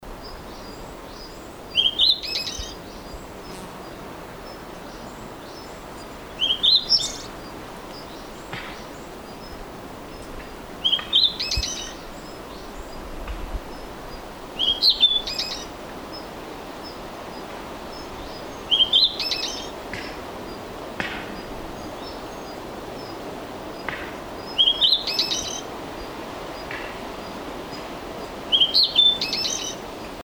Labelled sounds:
Green-backed Flycatcher (Ficedula elisae)
- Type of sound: song
- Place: Wuling Shan Nature Reserve, Hebei Province, China
- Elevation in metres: 1320
- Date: 2011-05-31 10:34